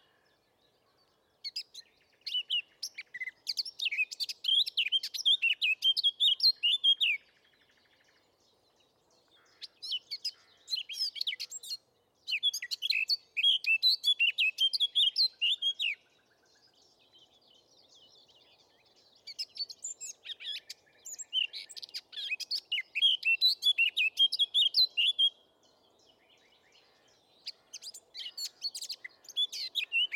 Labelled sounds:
Eurasian Blackcap (Sylvia atricapilla)
- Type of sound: song